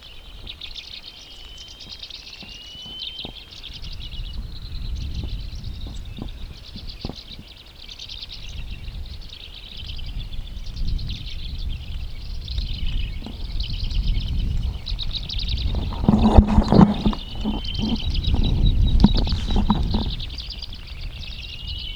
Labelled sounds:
Melodious Lark (Mirafra cheniana)